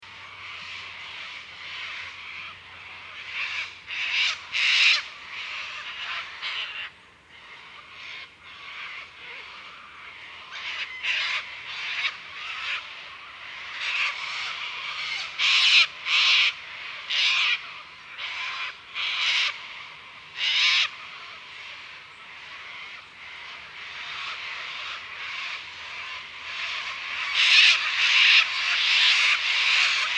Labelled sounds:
Sulphur-crested Cockatoo (Cacatua galerita)
- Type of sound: call, flight call
- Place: Penguin, Central Coast Council, Tasmania, Australia
- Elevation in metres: 140
- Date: 2020-06-18 10:00